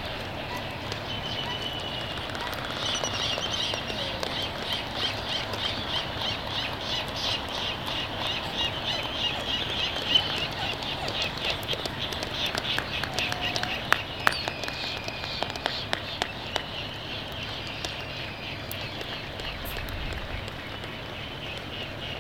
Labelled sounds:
Laysan Albatross (Phoebastria immutabilis)